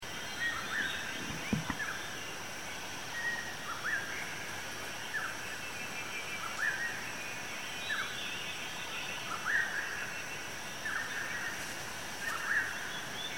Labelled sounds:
Grey-sided Scimitar Babbler (Erythrogenys swinhoei)
- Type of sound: song
- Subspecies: swinhoei
- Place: Sanjiang, Qiyunshan, Chongyi County, Ganzhou, Jiangxi, China
- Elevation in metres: 650
- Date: 2014-07-23 06:30
- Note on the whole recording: same time and location as XC305064